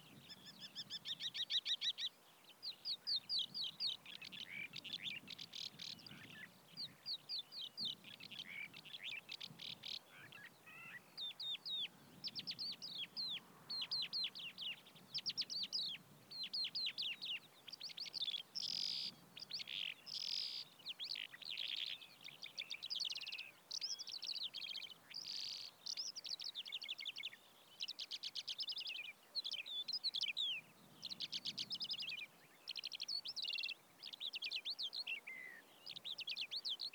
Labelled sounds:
Calandra Lark (Melanocorypha calandra)
- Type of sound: song